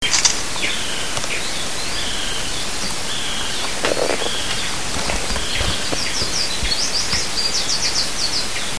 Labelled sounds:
Pale-bellied Tapaculo (Scytalopus griseicollis)
- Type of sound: Song
- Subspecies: gilesi
- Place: Lepipuerto, Serrania de los Yariguies, Colombia
- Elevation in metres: 2900